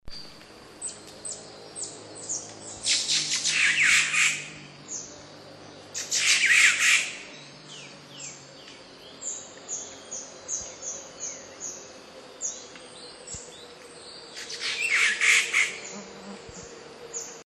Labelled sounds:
Malia (Malia grata)
- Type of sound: call
- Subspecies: stresemanni
- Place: Anaso Track, Lore Lindu National Park, Sulawesi, Indonesia
- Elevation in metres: 2000
- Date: 2007-09-08 08:54